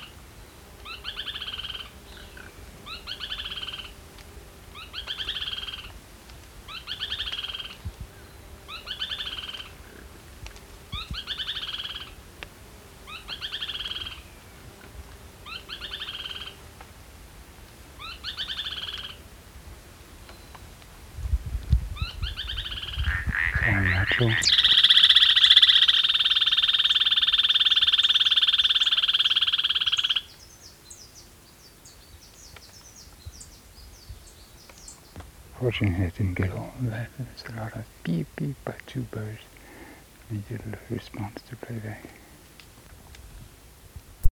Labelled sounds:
Brown-rumped Tapaculo (Scytalopus latebricola)